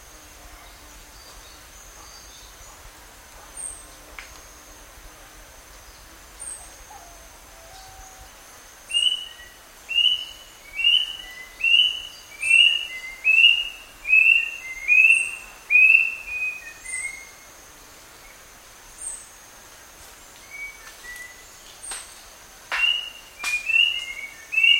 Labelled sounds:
Rusty-breasted Cuckoo (Cacomantis sepulcralis)
- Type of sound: song